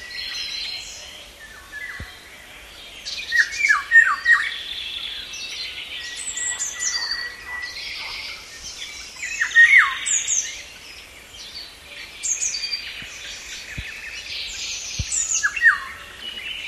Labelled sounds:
Eurasian Golden Oriole (Oriolus oriolus)
- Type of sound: song